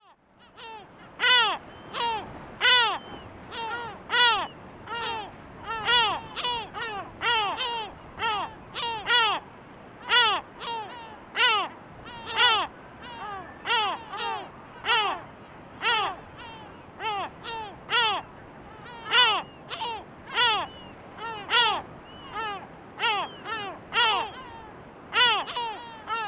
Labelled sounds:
Yellow-legged Gull (Larus michahellis)
- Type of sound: call
- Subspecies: michahellis
- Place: Iles du Frioul, Marseille, Bouches-du-Rhône, Provence-Alpes-Côte d'Azur, France
- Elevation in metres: 10
- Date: 2015-05-24 11:00